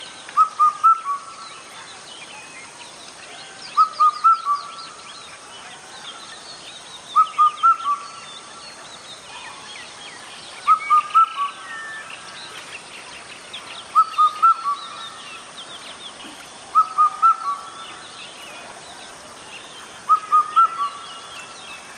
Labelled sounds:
Indian Cuckoo (Cuculus micropterus)
- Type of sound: song
- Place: Bardia National Park, Bethany Communal Forest, Nepal
- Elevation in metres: 145
- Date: 2015-05-28 08:30